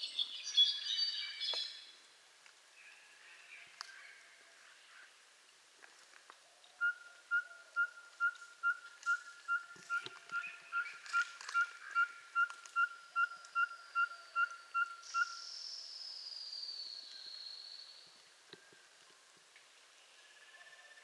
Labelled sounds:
Colima Pygmy Owl (Glaucidium palmarum)
- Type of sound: song